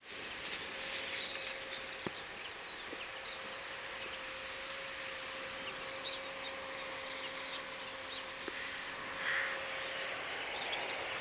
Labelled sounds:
Coal Tit (Periparus ater)
- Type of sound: call, flight call
- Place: Héliport CROSS Gris Nez (near Audinghen), Pas-de-Calais, Hauts-de-France, France
- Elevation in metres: 50
- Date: 2021-10-16 08:00